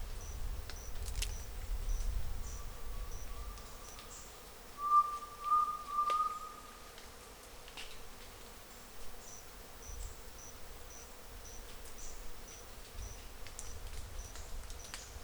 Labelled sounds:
Undulated Tinamou (Crypturellus undulatus)
- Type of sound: song